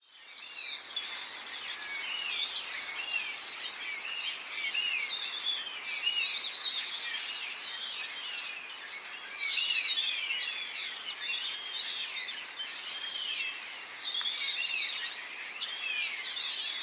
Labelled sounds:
Spotless Starling (Sturnus unicolor)
- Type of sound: song
- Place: Estuário do Âncora, Caminha, Viana do Castelo, Portugal
- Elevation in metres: 0
- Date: 2021-10-03 13:49